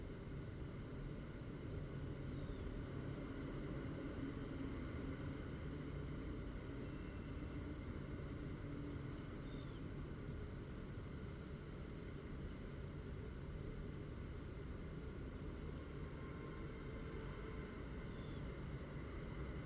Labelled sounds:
Dunlin (Calidris alpina)
- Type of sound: nocturnal flight call
- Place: Barcelona, Barcelona, Catalunya, Spain
- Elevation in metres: 80
- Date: 2022-09-23 06:30